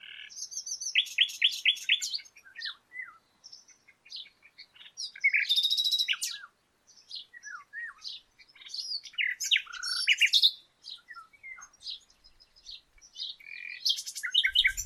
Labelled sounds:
Common Nightingale (Luscinia megarhynchos)
- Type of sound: song
- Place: CMA PROENCA A NOVA (near Proença-a-Nova), Proença-a-Nova, Castelo Branco, Portugal
- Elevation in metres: 400
- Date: 2020-05-19 16:00